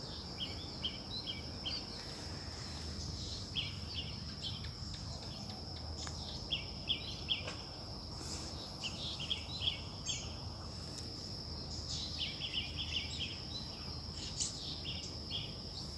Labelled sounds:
Golden-headed Cisticola (Cisticola exilis)
- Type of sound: call, song
- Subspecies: alexandrae
- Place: Nightcliff, Darwin Municipality, Northern Territory, Australia
- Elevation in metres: 10
- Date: 2021-11-29 06:08